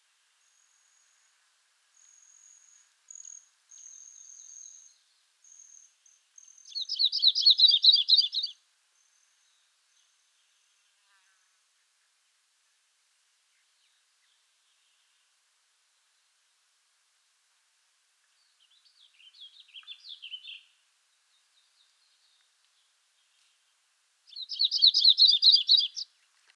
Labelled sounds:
Audubon's Warbler (Setophaga auduboni)
- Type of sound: song